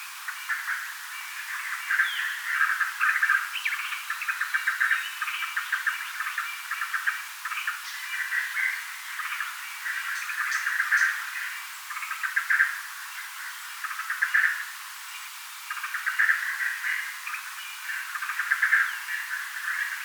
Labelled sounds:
Little Greenbul (Eurillas virens)
- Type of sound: call
- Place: Suni camp, Chita Forest, southern Udzungwa Scarp, Tanzania
- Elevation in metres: 1502
- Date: 2019-07-22 07:11